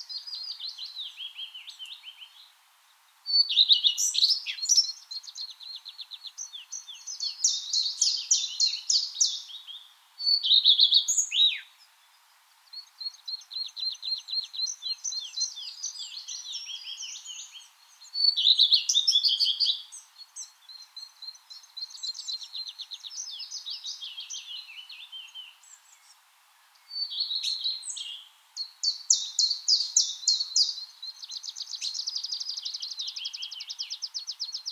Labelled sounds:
Common Redstart (Phoenicurus phoenicurus)